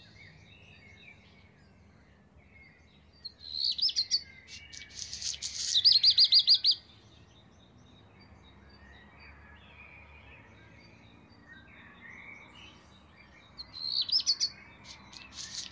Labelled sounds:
Black Redstart (Phoenicurus ochruros)
- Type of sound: song